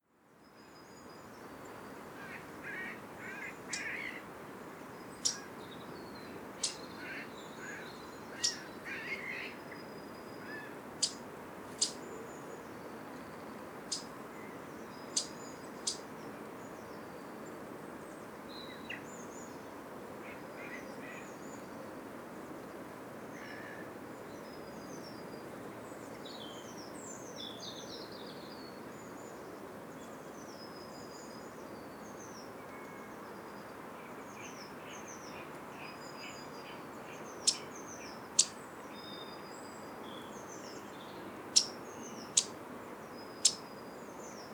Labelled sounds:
Cetti's Warbler (Cettia cetti)
- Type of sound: call
- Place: Coombe Country park, Coventry, Warwickshire, England, United Kingdom
- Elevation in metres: 80
- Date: 2021-03-09 14:45